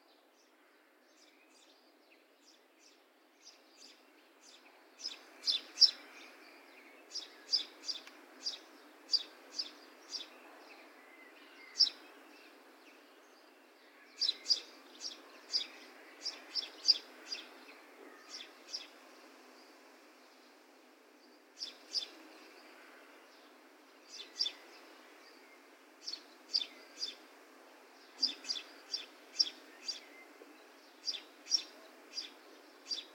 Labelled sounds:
House Sparrow (Passer domesticus)